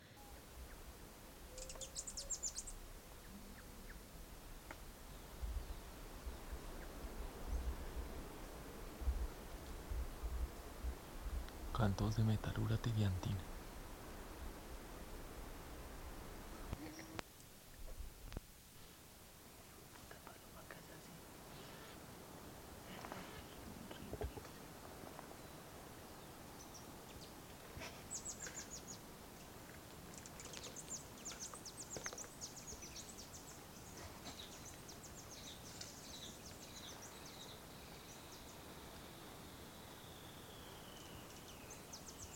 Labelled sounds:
Tyrian Metaltail (Metallura tyrianthina)
- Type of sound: song
- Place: La Cristalina, Aranzazu, Caldas, Colombia
- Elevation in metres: 3300
- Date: 2002-02-19